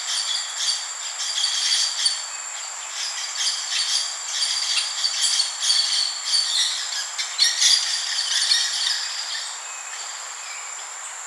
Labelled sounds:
Rose-faced Parrot (Pyrilia pulchra)
- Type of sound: call
- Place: Playa de Oro, Esmeraldas Province, Ecuador
- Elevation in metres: 160
- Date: 2012-03-23 8:31
- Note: calls of a flock flying past